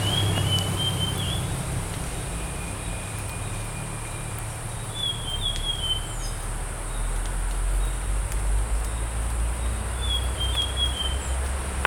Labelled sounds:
Pale Blue Flycatcher (Cyornis unicolor)
- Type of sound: song
- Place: Cangar-Tahura Raden Soerjo, East Java, Indonesia
- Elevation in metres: 1600
- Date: 2017-09-04 08:00